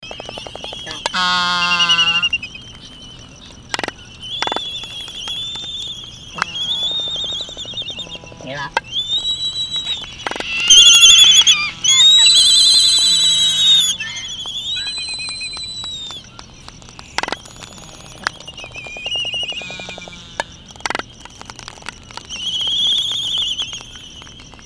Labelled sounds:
Laysan Albatross (Phoebastria immutabilis)
- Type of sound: bill clappering, call, song
- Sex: female, male
- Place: Sand Island Midway Atoll, United States
- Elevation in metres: 10
- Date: 2012-03-14 04:45
- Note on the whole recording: Laysan albatross group dancing ... open mic with furry table tennis bat as a baffle ... two of five